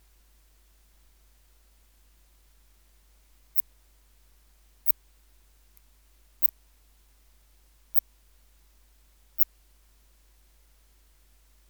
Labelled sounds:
Mediterranean Katydid (Phaneroptera nana)
- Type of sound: ? calling song